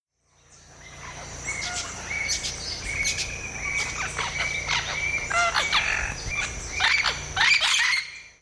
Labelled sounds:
Southern Mealy Amazon (Amazona farinosa)
- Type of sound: call
- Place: La Escalera, Bolívar, Venezuela
- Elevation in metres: 1400
- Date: 2010-02-01 00:00